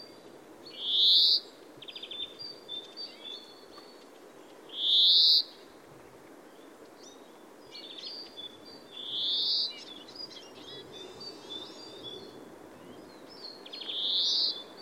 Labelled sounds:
European Greenfinch (Chloris chloris)
- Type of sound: song
- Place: Jokkmokk, Norrbottens län, Sweden
- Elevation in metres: 50
- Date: 2015-04-16 15:00